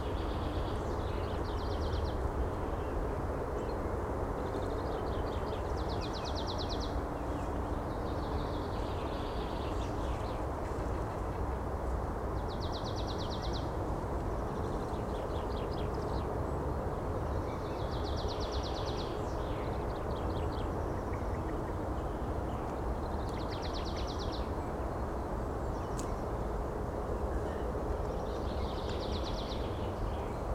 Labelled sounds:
Marsh Tit (Poecile palustris)
- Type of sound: song